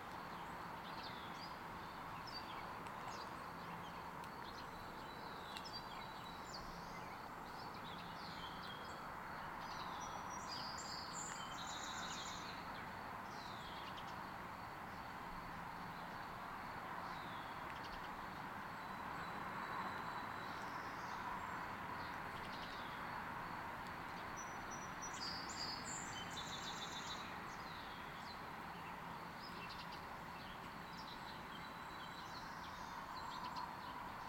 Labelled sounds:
Song Sparrow (Melospiza melodia)
- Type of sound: song